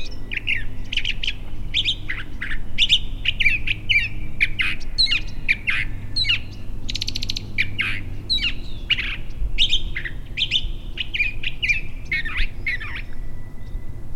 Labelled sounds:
California Thrasher (Toxostoma redivivum)
- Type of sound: song